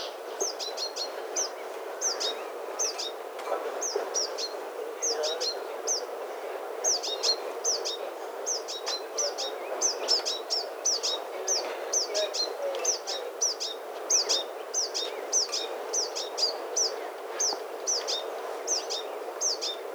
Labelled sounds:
Saffron Siskin (Spinus siemiradzkii)
- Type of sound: begging call
- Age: juvenile
- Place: Ayampe, Manabi, Ecuador
- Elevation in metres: 220
- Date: 2023-01-25 16:30